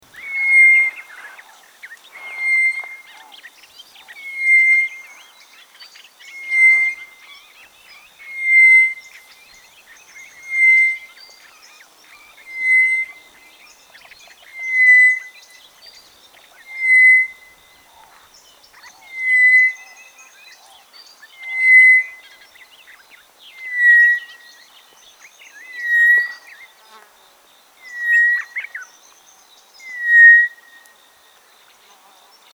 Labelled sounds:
Tropical Boubou (Laniarius major)
- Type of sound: call
- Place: Malawi, Nyika NP, Acacia stand, Northern Region
- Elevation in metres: 1900
- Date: 2015-11-30 11:50
- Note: There is a small chance that this could be Fülleborn's Boubou Laniarius fuelleborni which was seen here but there are no vocalisations of that species that are similar and this voice matches that of Tropical Boubou